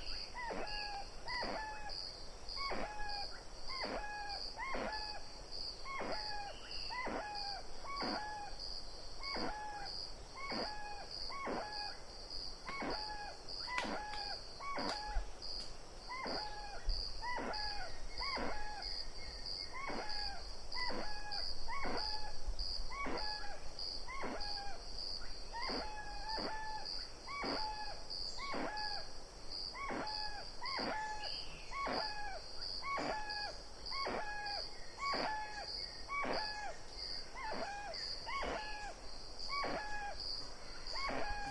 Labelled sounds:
Spix's Guan (Penelope jacquacu)